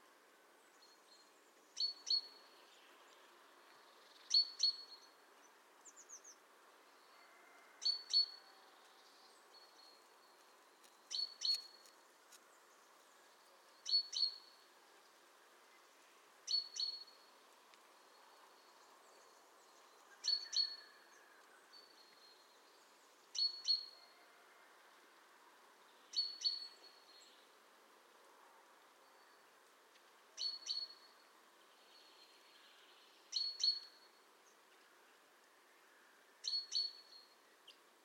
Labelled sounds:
Common Chaffinch (Fringilla coelebs)
- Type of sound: call